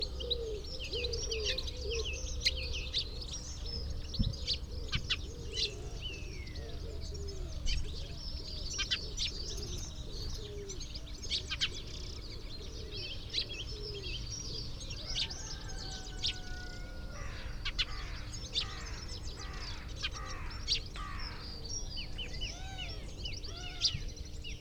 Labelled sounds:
Eurasian Tree Sparrow (Passer montanus)
- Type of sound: call
- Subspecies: montanus
- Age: adult
- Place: Ryedale District, (near Helperthorpe), North Yorkshire, England, United Kingdom
- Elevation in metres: 80
- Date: 2021-03-20 07:14
- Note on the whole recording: Tree sparrow call ... xlr SASS to Zoom H5 ... unattended extended recording ... background noise